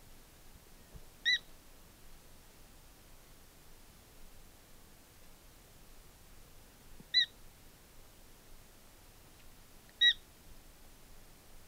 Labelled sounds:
Mouse-colored Tapaculo (Scytalopus speluncae)
- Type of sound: call